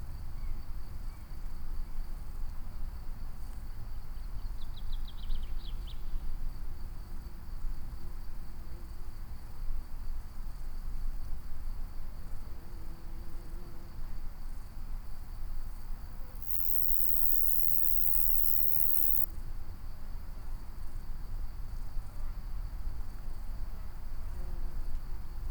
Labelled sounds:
Roesel’s Bush-cricket (Roeseliana roeselii)
- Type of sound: calling song